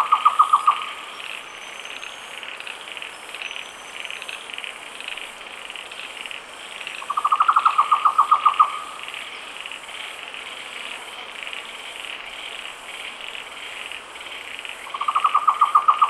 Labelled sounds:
Yellow-throated Honeyeater (Nesoptilotis flavicollis)
- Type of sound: call